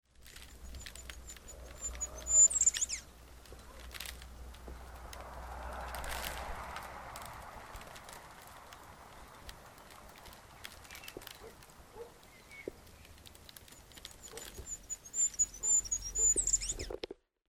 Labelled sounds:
Common Firecrest (Regulus ignicapilla)
- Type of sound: mimicry, song
- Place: Municipality of Nova Varos (near Brdo), Zlatiborski okrug, Serbia
- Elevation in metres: 1100
- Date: 2015-04-30 14:30
- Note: A specimen of a Firecrest mimicking song of a Goldcrest. At first a thought it's a Goldcrest, so I used playback to lure him and take a photo, but than Firecrest imitator showed up in front of me